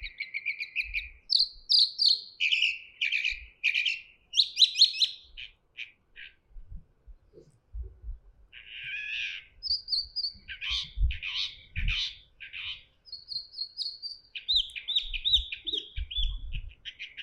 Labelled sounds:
Patagonian Mockingbird (Mimus patagonicus)